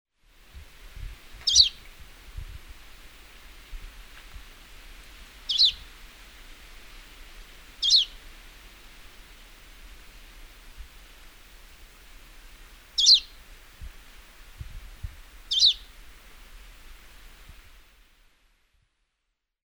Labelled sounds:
Painted Whitestart (Myioborus pictus)
- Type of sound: call
- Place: Peppersauce Canyon, Santa Catalina Mtns, Pinal County, Arizona, United States
- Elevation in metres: 1500
- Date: 2018-11-12 10:48
- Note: Foraging in sycamores in mixed sycamore-oak woodland